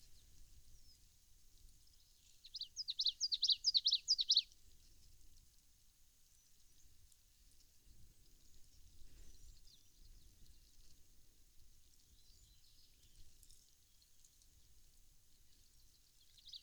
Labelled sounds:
Common Yellowthroat (Geothlypis trichas)
- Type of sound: song
- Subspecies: modesta
- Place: Ahome, Sinaloa, Mexico
- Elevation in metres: 0
- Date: 2020-06-23 07:00